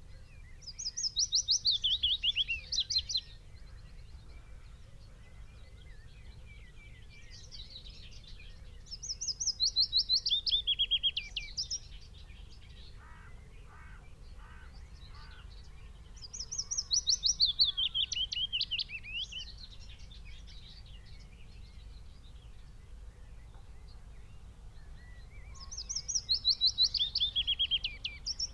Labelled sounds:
Willow Warbler (Phylloscopus trochilus)
- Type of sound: song